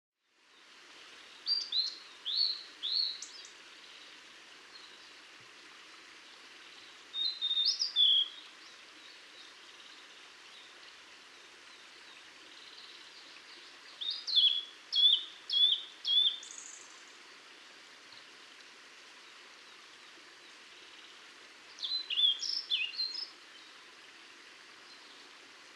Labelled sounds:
Blue-and-white Flycatcher (Cyanoptila cyanomelana)